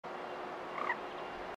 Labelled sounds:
Common Moorhen (Gallinula chloropus)
- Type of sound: call
- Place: brazo del este, sevilla, andalucía, Spain
- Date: 2015-08-01
- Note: Este ecosistema consiste en una serie de arrozales, sus canales de irrigación y algunas zonas esteparias. Sobre todo en los canales hay una gran cantidad de vegetación asociada al agua y gran diversidad de aves palustres